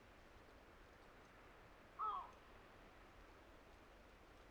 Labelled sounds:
Eurasian Bittern (Botaurus stellaris)
- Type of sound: nocturnal flight call
- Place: Äskatorp, Kungsbacka Municipality, Hallands län, Sweden
- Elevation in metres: 10
- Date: 2024-03-18 01:40